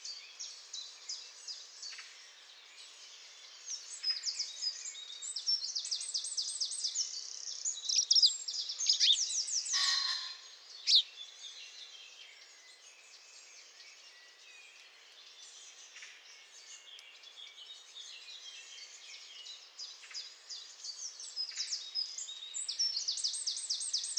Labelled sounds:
Marsh Warbler (Acrocephalus palustris)